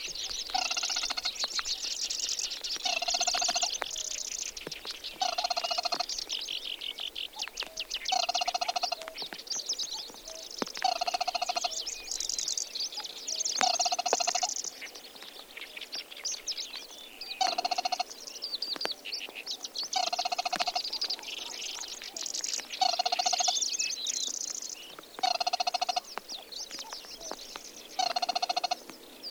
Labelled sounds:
Band-bellied Crake (Zapornia paykullii)
- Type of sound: call